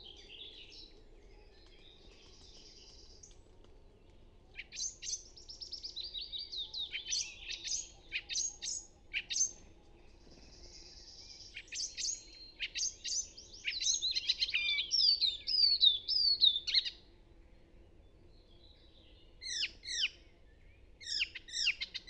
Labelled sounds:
Icterine Warbler (Hippolais icterina)